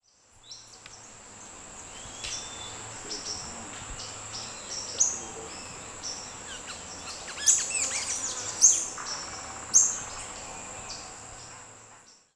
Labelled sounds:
Yellow-olive Flatbill (Tolmomyias sulphurescens)
- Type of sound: song
- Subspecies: confusus
- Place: Reserva Natural Playa Guio, San José del Guaviare, Guaviare, Colombia
- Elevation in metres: 180
- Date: 2013-07-02 10:49
- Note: ID accurancy: 100%. Habitat: Second growth lowland forest. Code: 1087. TASCAM DR 100 MKII with internal mic